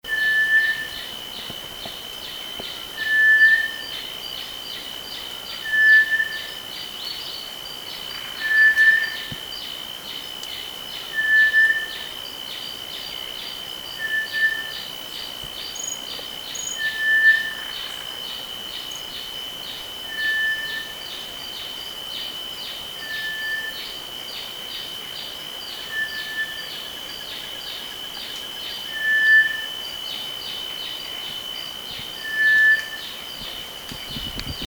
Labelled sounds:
Cinereous Tinamou (Crypturellus cinereus)
- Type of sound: song
- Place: Cristalino Jungle Lodge-Francisco Trail, Alta Floresta, State of Mato Grosso, Brazil
- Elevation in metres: 260
- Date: 2018-10-28 08:00
- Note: About 100ft away in terra firme forest. ID certainty, 95%